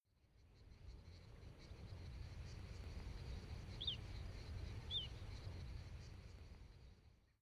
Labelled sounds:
Little Ringed Plover (Charadrius dubius)
- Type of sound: call, flight call
- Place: Achaia, Western Greece, Peloponnisos Dytiki Ellada ke Ionio, Greece
- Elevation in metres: 0
- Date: 2017-08-03 08:35